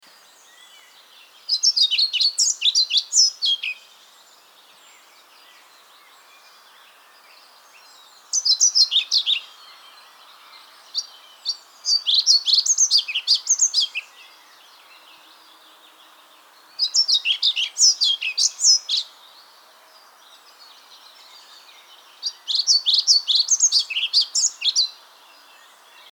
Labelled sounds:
European Pied Flycatcher (Ficedula hypoleuca)
- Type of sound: song
- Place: Dwingelderveld, Drenthe, Netherlands
- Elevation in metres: 10
- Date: 2009-04-08 07:00